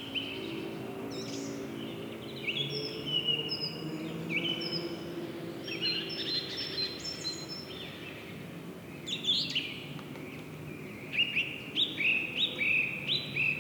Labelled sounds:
Song Thrush (Turdus philomelos)
- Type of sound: song